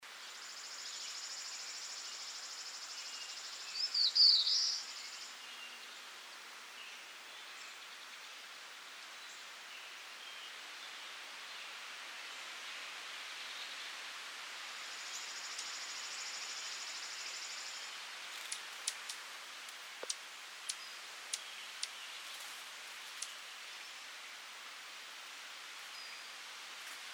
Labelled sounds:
Black-throated Blue Warbler (Setophaga caerulescens)
- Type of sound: call, song
- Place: W Lancaster, Lancaster Co., Pennsylvania, United States
- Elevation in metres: 130
- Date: 2012-05-08 07:45
- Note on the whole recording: Natural song and some think 'thk' calls (those at 0:18 are while it was being chased by some Dumetella) from a male foraging 2-4m up in a holly tree in suburban neighborhood